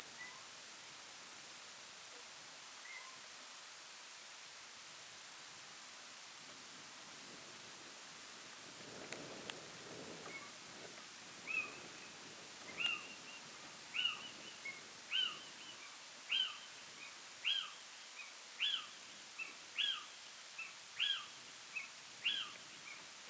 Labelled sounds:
Little Owl (Athene noctua)
- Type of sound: call, song
- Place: Villepreux, Yvelines, Île-de-France, France
- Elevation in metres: 80
- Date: 2020-03-25 05:00